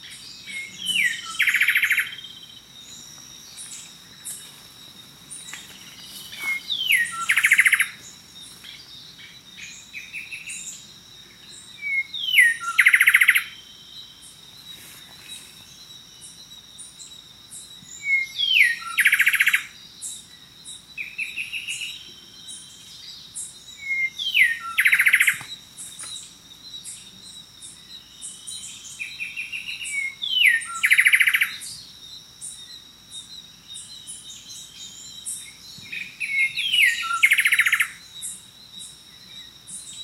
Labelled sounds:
Black-throated Wren (Pheugopedius atrogularis)
- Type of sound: song
- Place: La Fortuna (near El Castillo), San Carlos, Provincia de Alajuela, Costa Rica
- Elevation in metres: 650
- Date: 2019-03-20 08:00